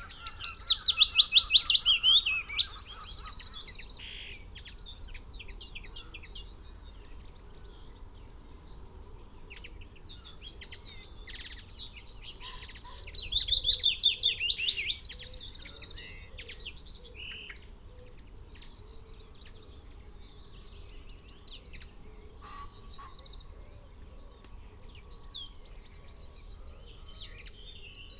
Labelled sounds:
Willow Warbler (Phylloscopus trochilus)
- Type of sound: song